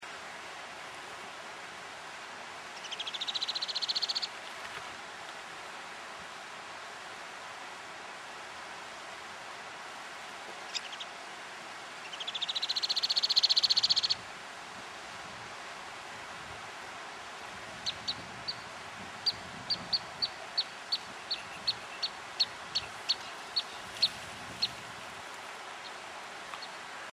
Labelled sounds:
Cordilleran Canastero (Asthenes modesta)
- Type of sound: call
- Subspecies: australis
- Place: Farellones, Santiago, Chile
- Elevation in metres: 2600
- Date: 2008-11-11 16:00
- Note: Chilean name: Canastero chico